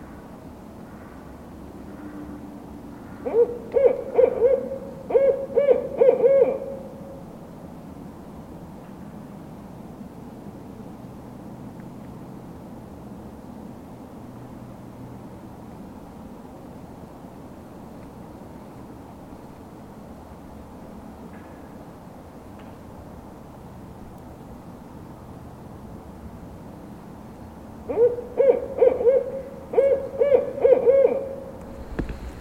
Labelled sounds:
Barred Owl (Strix varia)
- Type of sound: song